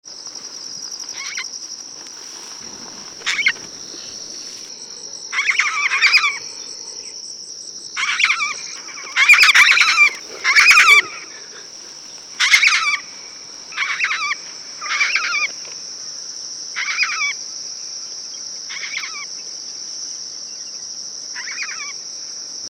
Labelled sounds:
Major Mitchell's Cockatoo (Lophochroa leadbeateri)
- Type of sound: call
- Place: near Deniliquin, Australia
- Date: 2011-12-19 18:33